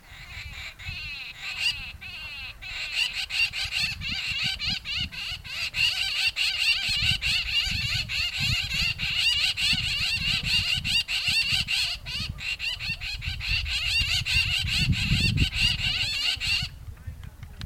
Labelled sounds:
Large Grey Babbler (Argya malcolmi)
- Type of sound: call
- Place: Thooni Jailalpura, Jaipur, Rajasthan, India
- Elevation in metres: 320
- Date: 2019-12-12 14:00